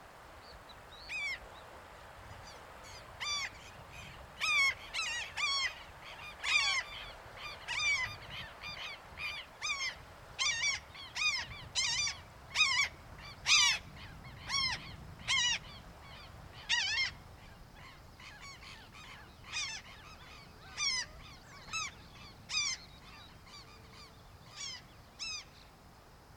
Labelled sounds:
Large-billed Tern (Phaetusa simplex)
- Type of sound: flight call
- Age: adult, juvenile
- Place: Santa Ana, Federación, Entre Ríos, Argentina
- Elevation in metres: 30
- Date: 2023-03-26 08:00